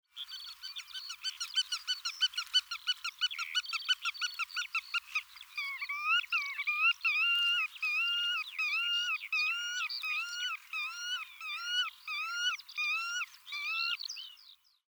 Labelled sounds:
Black-tailed Godwit (Limosa limosa)
- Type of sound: flight call, song
- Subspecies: limosa
- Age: adult
- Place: Masovian Voivodeship, Poland
- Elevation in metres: 110
- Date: 2020-04-24 08:00